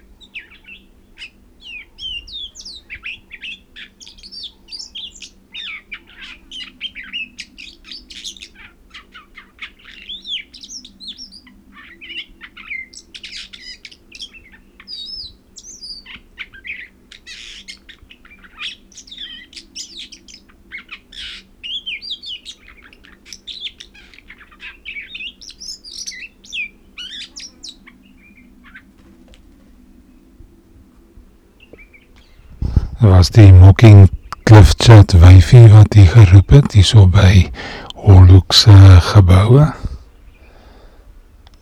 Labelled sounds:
Mocking Cliff Chat (Thamnolaea cinnamomeiventris)
- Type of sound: call